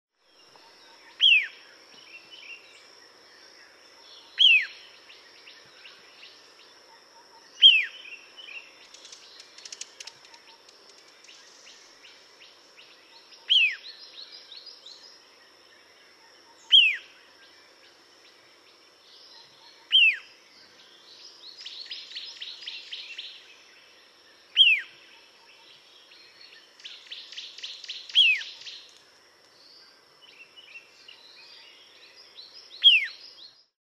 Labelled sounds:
Black-backed Puffback (Dryoscopus cubla)
- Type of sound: call
- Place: Oribi gorge, Kwazulu-Natal, South Africa
- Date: 2014-10-31 07:00